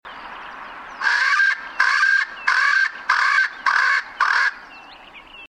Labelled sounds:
Swainson's Spurfowl (Pternistis swainsonii)
- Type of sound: call
- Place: Kruger NP, South Africa
- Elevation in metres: 300
- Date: 2009-12-26 6:48